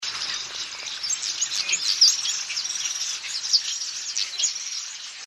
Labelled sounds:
Southern Red Bishop (Euplectes orix)
- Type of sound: call
- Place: Vrede, Free State, South Africa
- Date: 2014-11-06 17:00